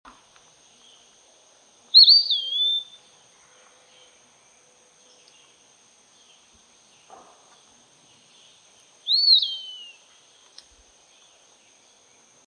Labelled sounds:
Eastern Wood Pewee (Contopus virens)
- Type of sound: song
- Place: Congaree NP, SC, United States
- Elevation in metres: 30
- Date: 2005-08-06
- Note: daytime song